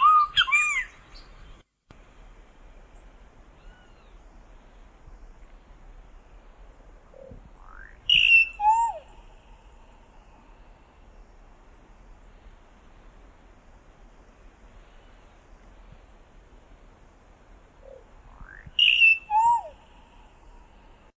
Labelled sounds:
Solitary Cacique (Cacicus solitarius)
- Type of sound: song